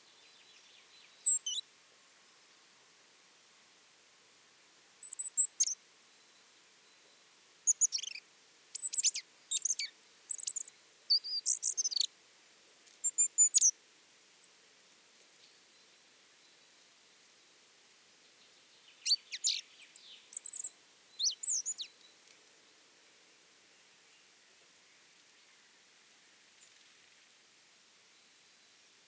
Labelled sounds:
Goldcrest (Regulus regulus)